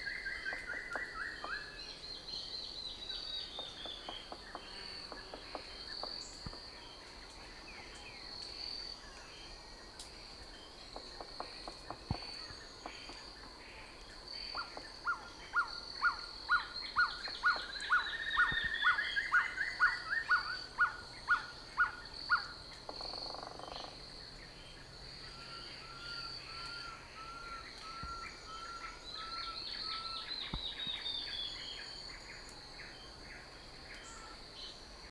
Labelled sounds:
Amazonian Trogon (Trogon ramonianus)
- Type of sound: song